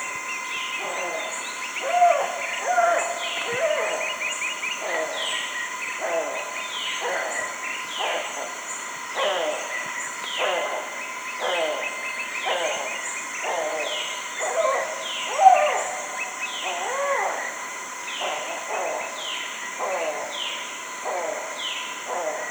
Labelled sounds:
Rufous Hornbill (Buceros hydrocorax)
- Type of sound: call